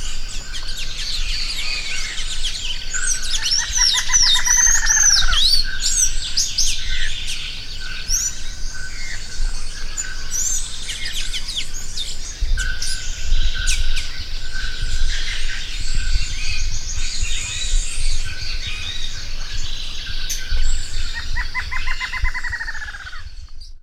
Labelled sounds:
Chestnut-backed Antshrike (Thamnophilus palliatus)
- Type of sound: song